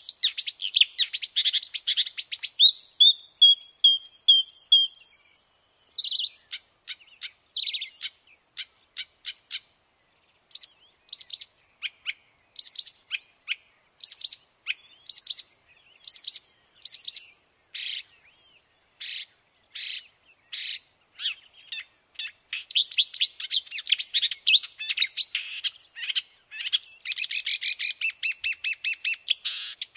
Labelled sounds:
Marsh Warbler (Acrocephalus palustris)